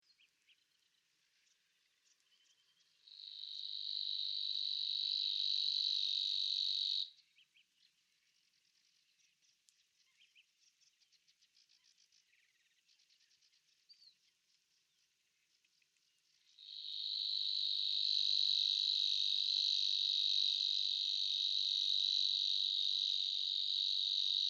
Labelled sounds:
Savi's Warbler (Locustella luscinioides)
- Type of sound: song
- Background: (Achtergrond: kleine Karekiet)
- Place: Lauwersmeer, Groningen, Netherlands
- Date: 2007-05-17 22:05